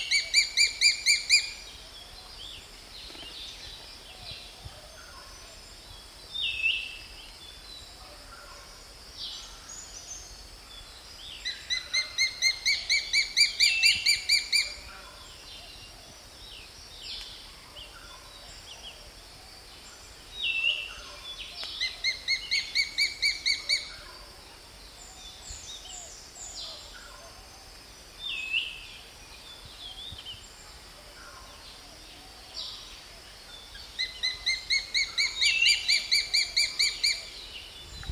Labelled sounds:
Brown Goshawk (Accipiter fasciatus)
- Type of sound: song